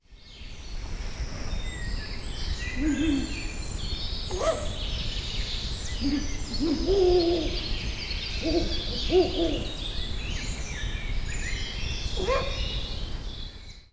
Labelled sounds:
Ural Owl (Strix uralensis)
- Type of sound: alarm call, song
- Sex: female, male
- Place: Bavarian Forest National Park (near Sankt Oswald-Riedlhütte), Niederbayern, Bayern, Germany
- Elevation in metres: 950
- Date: 2015-05-16 08:00